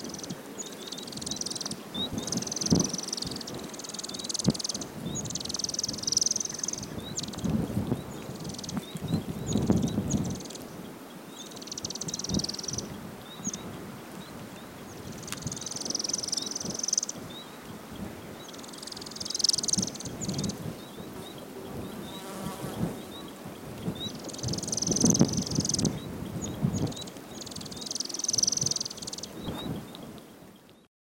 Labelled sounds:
Chestnut-winged Cinclodes (Cinclodes albidiventris)